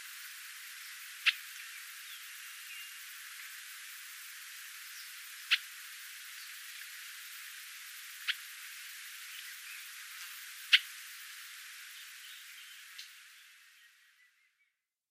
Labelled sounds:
Diademed Tanager (Stephanophorus diadematus)
- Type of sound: call
- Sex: male
- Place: Itatiaia National Park - Agulhas Negras road, Brazil
- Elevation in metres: 1900
- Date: 2015-10-07 14:00